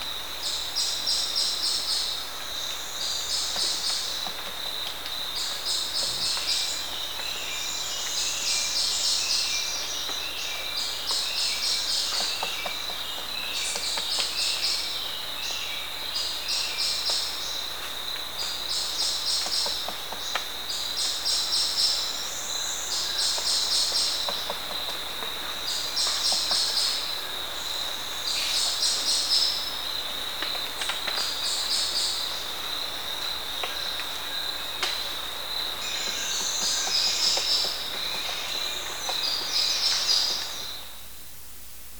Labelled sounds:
Streak-capped Treehunter (Thripadectes virgaticeps)
- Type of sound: song
- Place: Bremen-Buenos Aires, Vereda Cruces, Filandia, Quindío, Colombia
- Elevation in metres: 1930
- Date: 2008-01-13 06:40
- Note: ID accurancy: 75%. Habitat: Understory of secondary forest. Code: OHM020A_0616 Thripadectes. Equipment: Marantz PMD 222 with Sennheiser ME 66, TDK 60 SA-II